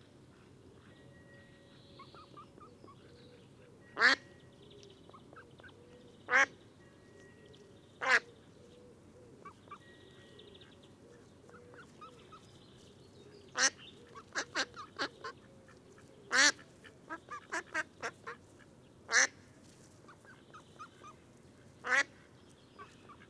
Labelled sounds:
Mallard (Anas platyrhynchos)
- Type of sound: call